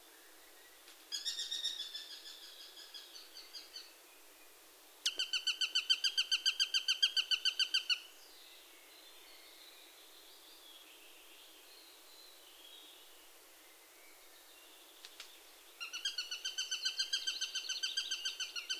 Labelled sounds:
Eurasian Sparrowhawk (Accipiter nisus)
- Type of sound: alarm call